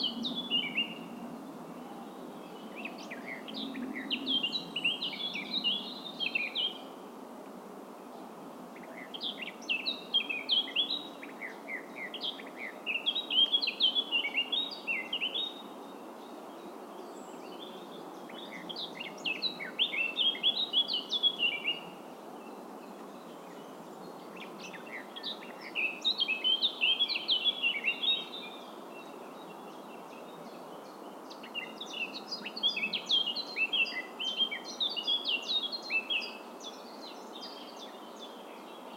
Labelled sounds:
Eurasian Blackcap (Sylvia atricapilla)
- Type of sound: song